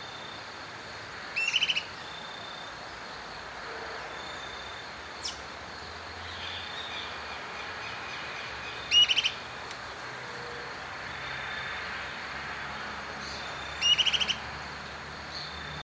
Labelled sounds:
Bran-colored Flycatcher (Myiophobus fasciatus)
- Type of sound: song